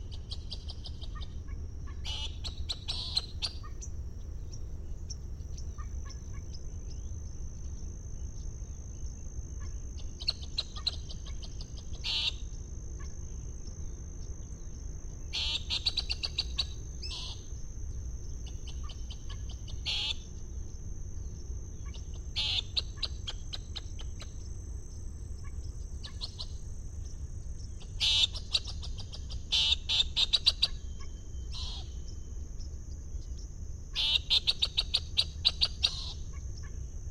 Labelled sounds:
Northern Jacana (Jacana spinosa)
- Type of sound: call